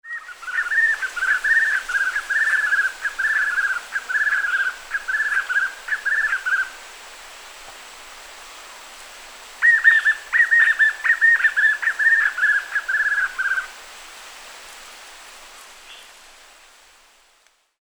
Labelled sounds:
White-eared Puffbird (Nystalus chacuru)
- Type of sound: canto
- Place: Linha C-30, Brazil
- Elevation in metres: 100
- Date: 2018-07-07 12:55